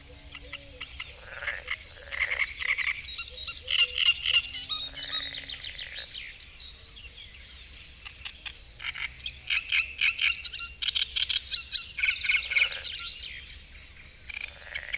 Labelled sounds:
Marsh Frog (Pelophylax ridibundus)
- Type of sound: advertisement call